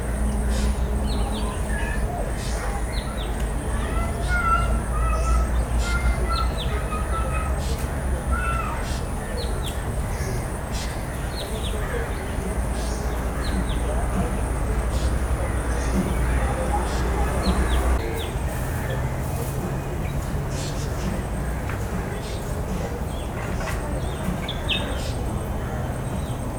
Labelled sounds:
Jerdon's Leafbird (Chloropsis jerdoni)